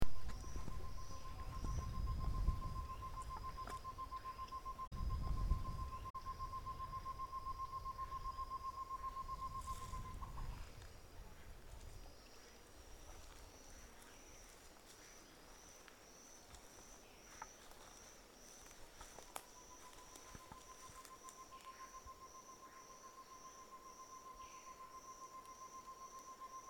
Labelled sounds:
Short-tailed Antthrush (Chamaeza campanisona)
- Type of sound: song
- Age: adult
- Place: PN Iguacu, Parana state, Brazil
- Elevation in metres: 220
- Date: 2020-04-21 11:00